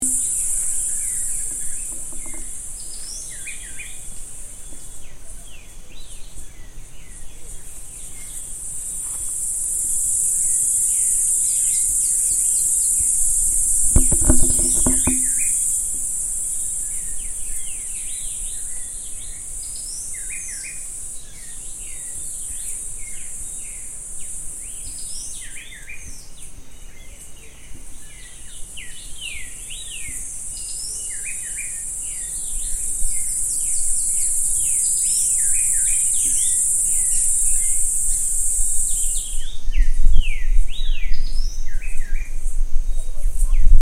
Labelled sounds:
White-breasted Wood Wren (Henicorhina leucosticta)
- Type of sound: song
- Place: Sabanalarga, Antioquia, Colombia
- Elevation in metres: 1000
- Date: 2017-06-14 17:00